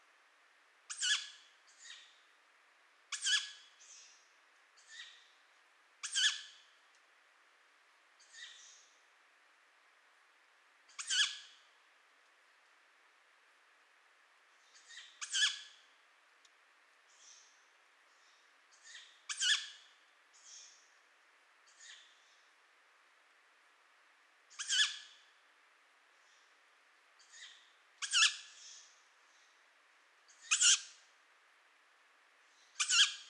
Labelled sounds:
Tawny Owl (Strix aluco)
- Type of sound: begging call